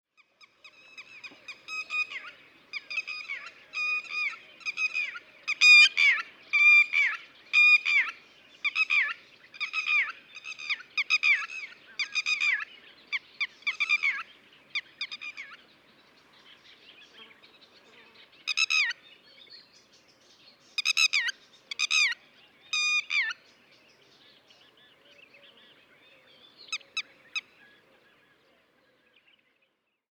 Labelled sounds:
Red-wattled Lapwing (Vanellus indicus)
- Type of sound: alarm call
- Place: Dez Protected Area, Iran
- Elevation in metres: 40
- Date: 2017-04-13 17:30